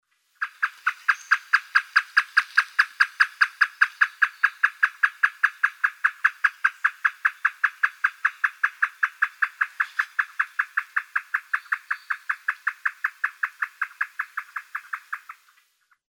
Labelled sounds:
Blackish Tapaculo (Scytalopus latrans)
- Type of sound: song
- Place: Napo: 'Cabañas San Isidro', 1-2 km SW Cosanga, Ecuador
- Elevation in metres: 2050